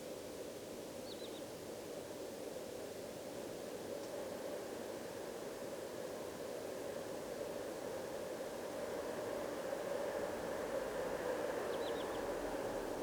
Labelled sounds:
Wood Sandpiper (Tringa glareola)
- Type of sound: nocturnal flight call
- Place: Avignon, Vaucluse, Provence-Alpes-Côte d'Azur, France
- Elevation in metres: 20
- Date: 2020-04-13 01:30